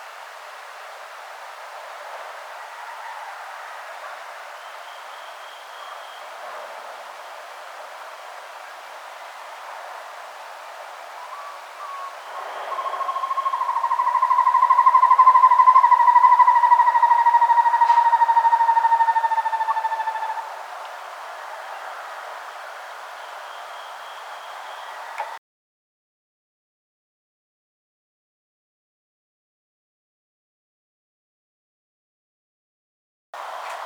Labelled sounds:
Asian Barred Owlet (Glaucidium cuculoides)
- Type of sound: song